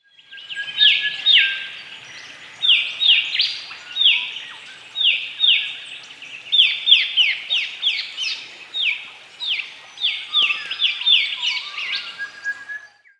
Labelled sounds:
Rufous Whistler (Pachycephala rufiventris)
- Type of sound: call
- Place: Dunn's Swamp, Wollemi National Park, New South Wales, Australia
- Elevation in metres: 650
- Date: 2016-10-24 08:00
- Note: Atypical short whistled notes